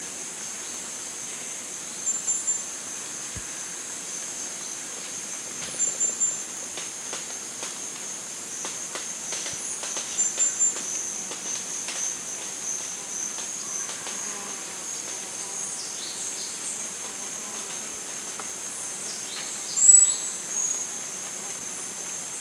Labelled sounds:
Golden-spangled Piculet (Picumnus exilis)
- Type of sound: call
- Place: km 88 area, Bolivar, Venezuela
- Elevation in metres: 100
- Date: 2002-07-25 10:00
- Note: ID certainty 100%. (Archiv. tape 152 side B track 35 seq. A)